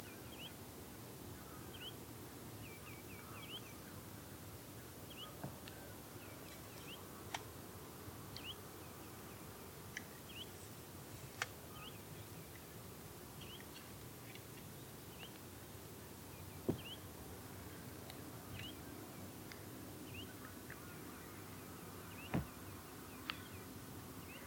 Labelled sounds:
Spotted Redshank (Tringa erythropus)
- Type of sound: flight call
- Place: Kalmthout, Antwerpen, Vlaanderen, Belgium
- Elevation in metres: 20
- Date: 2020-09-15 02:00